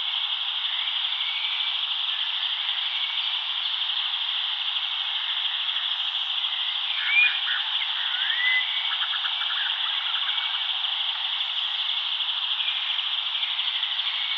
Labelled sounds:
Tanzanian Illadopsis (Illadopsis distans)